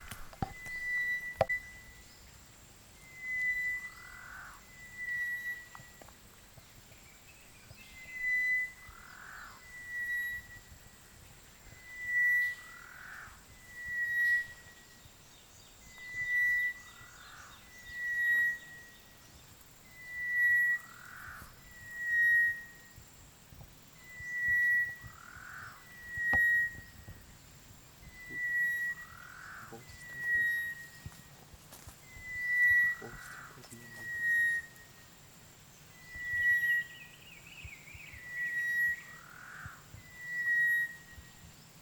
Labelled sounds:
Tropical Boubou (Laniarius major)
- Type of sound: call, song
- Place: Iringa, Iringa, Tanzania
- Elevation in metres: 1100
- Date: 2012-07-24 09:00